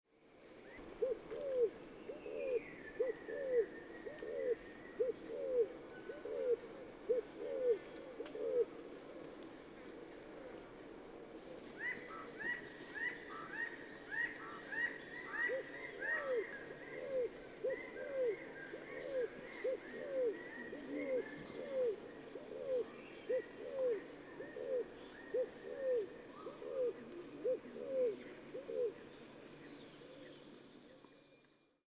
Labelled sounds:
Claret-breasted Fruit Dove (Ptilinopus viridis)
- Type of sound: song
- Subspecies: pectoralis
- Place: Waigeo, Raja Ampat Islands, West Papua, Indonesia
- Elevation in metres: 750
- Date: 2014-12-27 16:51